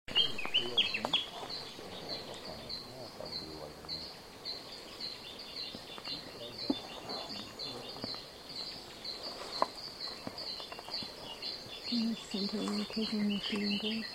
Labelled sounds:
Dark Newtonia (Newtonia amphichroa)
- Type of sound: song
- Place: Ranomafana National Park, Haute Matsiatra, Fianarantsoa, Madagascar
- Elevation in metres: 1200
- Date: 2013-11-15 08:30